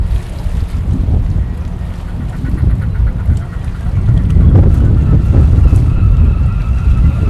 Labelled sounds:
Northern Fulmar (Fulmarus glacialis)
- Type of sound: call
- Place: Dunbar, East Lothian, Scotland, United Kingdom
- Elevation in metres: 10
- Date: 2012-03-02 10:53
- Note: Just a couple in courter-ship